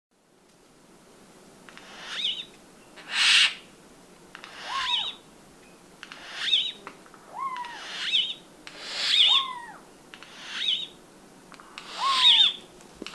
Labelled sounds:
Turquoise Jay (Cyanolyca turcosa)
- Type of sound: call
- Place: Esmeraldas: Cayapachupa, Cordillera de Toisán, Cotacachi-Cayapas Ecological Reserve, Ecuador
- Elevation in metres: 3300